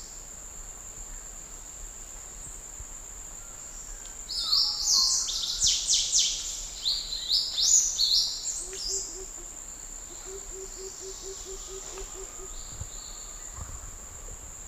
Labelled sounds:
Lemon Dove (Columba larvata)
- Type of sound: song